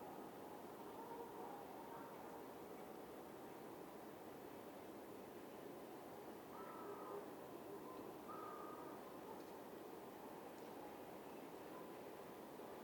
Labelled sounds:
Tawny Owl (Strix aluco)